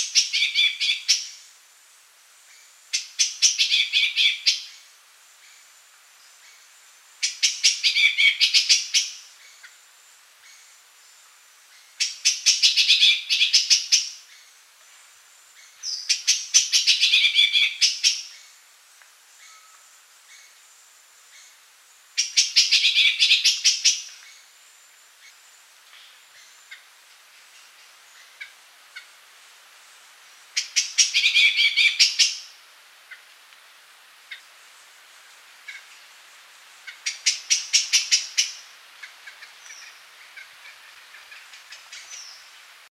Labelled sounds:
Red-crowned Ant Tanager (Habia rubica)